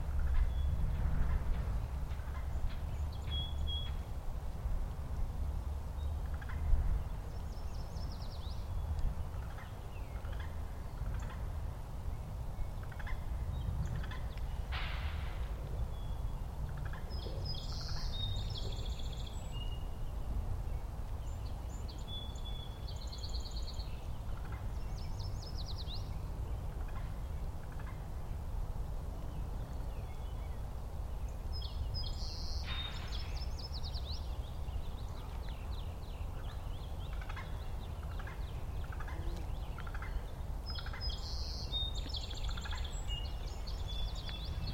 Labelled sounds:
American Crow (Corvus brachyrhynchos)
- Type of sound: alarm call, call, song
- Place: Châteauguay, Canada
- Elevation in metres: 30
- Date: 2015-05-14 10:00
- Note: In background, sounds like frogs